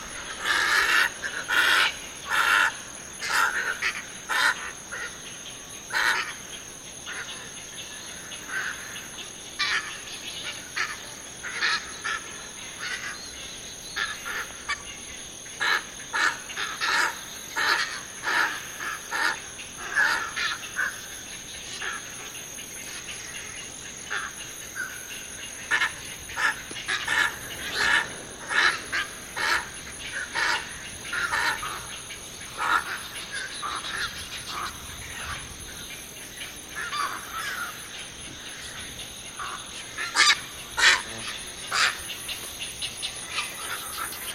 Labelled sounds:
Little Blue Heron (Egretta caerulea)
- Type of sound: call
- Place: Liberty County, Georgia, United States
- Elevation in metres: 40
- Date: 2014-06-18 10:00
- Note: At and inland coastal plain rookery of about 20 pairs. There is some concern that populations away from the coast are declining. The individual was apart from the rest of the rookery and was quickly joined by a fledgling seeking food. There are no alterations to this file